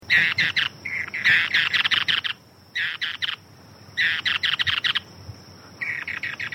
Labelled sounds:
Chotoy Spinetail (Schoeniophylax phryganophilus)
- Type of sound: call
- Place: General location in Beni department, Beni, Bolivia
- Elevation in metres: 125
- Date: 1998-06-20 7:23
- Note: After playback of song